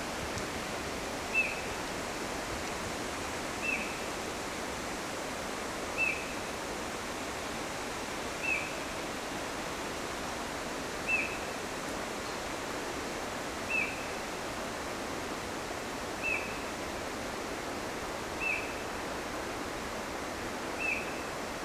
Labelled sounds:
Eurasian Bullfinch (Pyrrhula pyrrhula)
- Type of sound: call